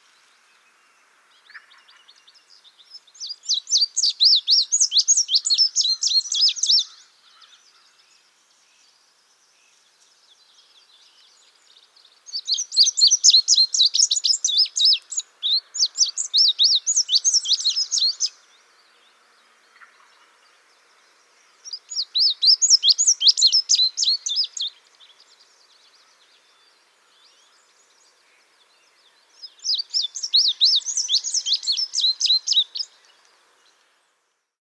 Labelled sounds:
Indigo Bunting (Passerina cyanea)
- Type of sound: song